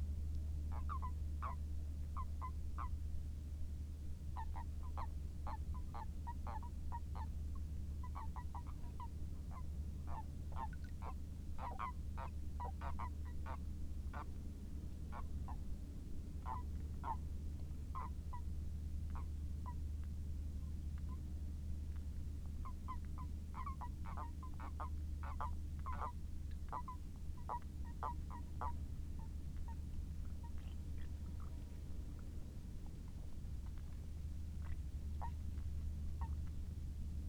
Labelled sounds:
Common Toad (Bufo bufo)
- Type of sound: advertisement call